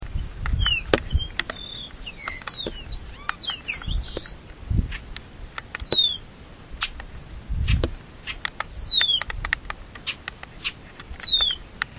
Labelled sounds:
Greyish Baywing (Agelaioides badius)
- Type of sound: song
- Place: Brazil Banhado do Maçarico, Rio Grande, Rio Grande do Sul, Brazil
- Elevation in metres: 9
- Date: 2011-10-16 8:00